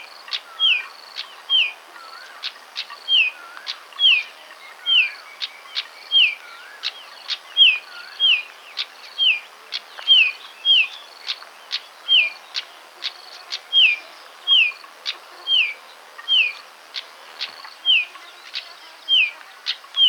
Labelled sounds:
Pied Bush Chat (Saxicola caprata)
- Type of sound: call